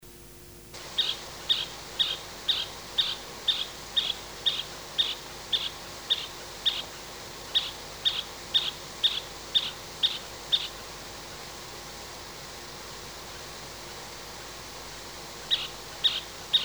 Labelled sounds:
Puna Tapaculo (Scytalopus simonsi)
- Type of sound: song (natural) and call (after playback)
- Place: Abra Malaga (Polylepis woodland), Peru
- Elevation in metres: 4300
- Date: 1983-07-17